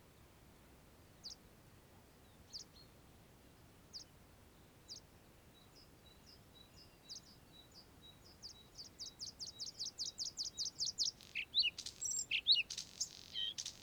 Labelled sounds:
Bluethroat (Luscinia svecica)
- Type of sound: song